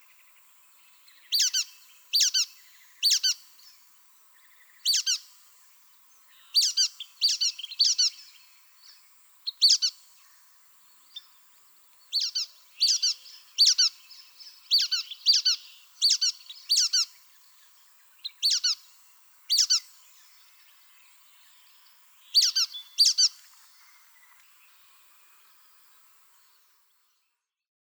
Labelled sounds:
Brown-headed Nuthatch (Sitta pusilla)